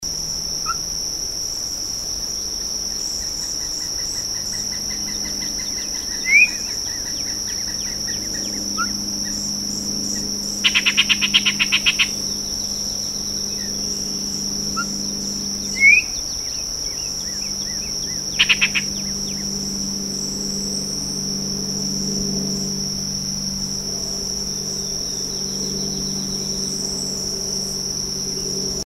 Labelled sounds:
Yellow-breasted Chat (Icteria virens)
- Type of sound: song
- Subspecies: virens
- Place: Seven Islands Wildlife Refuge, Knoxville, Tennessee, United States
- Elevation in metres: 200
- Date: 2011-06-08
- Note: Whistling for his dog